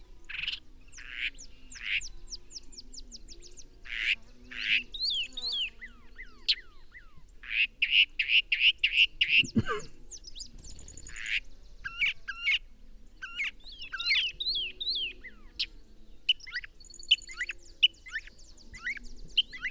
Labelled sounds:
Northern Mockingbird (Mimus polyglottos)
- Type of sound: song